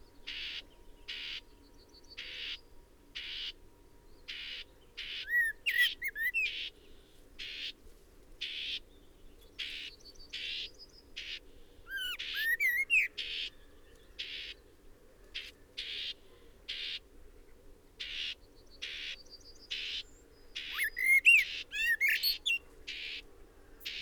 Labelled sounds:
Common Blackbird (Turdus merula)